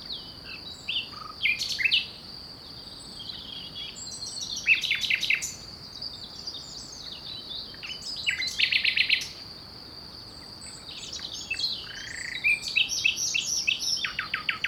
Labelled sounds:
Common Nightingale (Luscinia megarhynchos)
- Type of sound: song